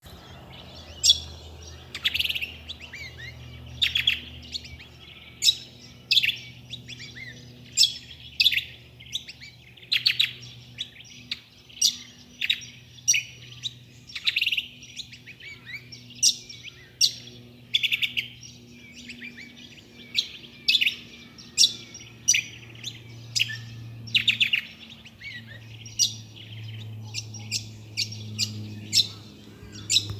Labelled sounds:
Brown Honeyeater (Lichmera indistincta)
- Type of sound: song
- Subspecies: ocularis
- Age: adult
- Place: Aspley, Brisbane City, Queensland, Australia
- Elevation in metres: 30
- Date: 2020-07-04 06:12